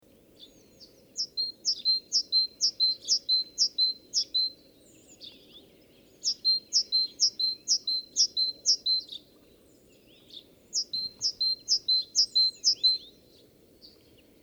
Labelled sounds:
Great Tit (Parus major)
- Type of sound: song
- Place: Helgøya, Ringsaker, Hedmark, Norway
- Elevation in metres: 280
- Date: 2022-03-21 10:52